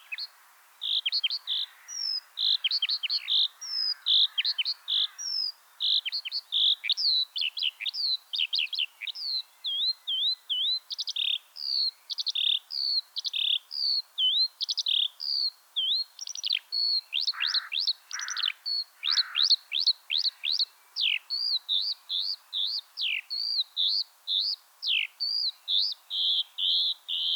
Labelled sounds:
Eurasian Skylark (Alauda arvensis)